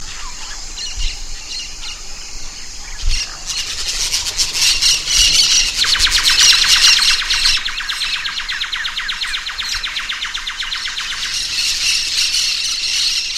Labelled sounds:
Tui Parakeet (Brotogeris sanctithomae)
- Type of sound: flight call
- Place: Cocha Cashu Biological Station, Manu National Park, Peru
- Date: 2004-12-01 05:30
- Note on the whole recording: flock flushed from tree. Going round in circles, 60m up